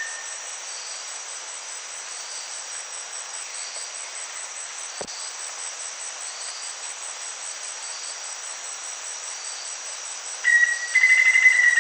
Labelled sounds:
Black-faced Antthrush (Formicarius analis)
- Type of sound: song